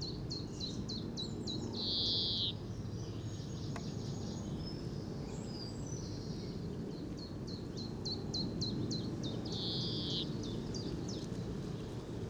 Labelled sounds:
European Greenfinch (Chloris chloris)
- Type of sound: call